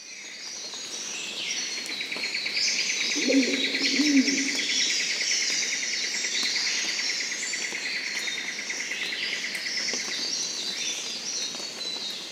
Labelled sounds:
Wompoo Fruit Dove (Ptilinopus magnificus)
- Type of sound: song
- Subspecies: magnificus
- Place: Yarriabinni National Park, New South Wales, Australia
- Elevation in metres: 90
- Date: 2015-12-09 06:00